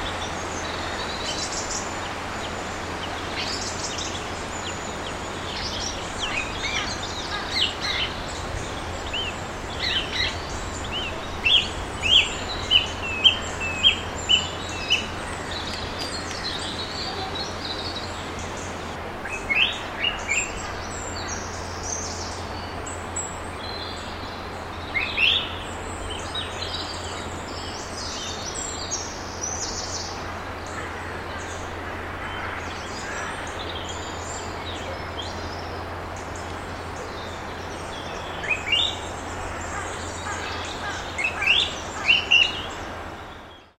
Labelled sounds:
Song Thrush (Turdus philomelos)
- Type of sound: subsong